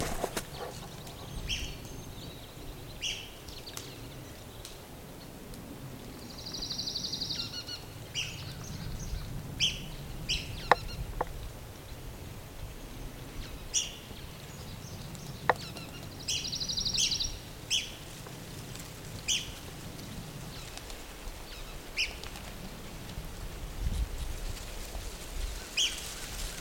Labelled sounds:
Red-cockaded Woodpecker (Leuconotopicus borealis)
- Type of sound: call
- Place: Talladega National Forest, United States
- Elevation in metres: 400
- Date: 2016-02-28 08:30
- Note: Single bird giving this call while feeding